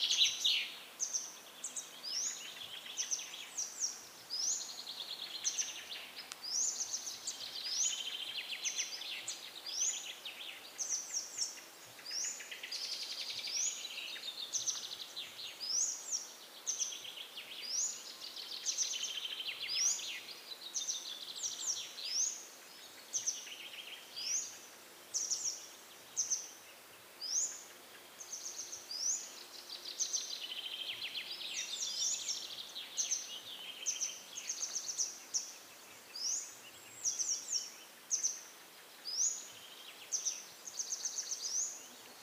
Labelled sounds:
Grey Wagtail (Motacilla cinerea)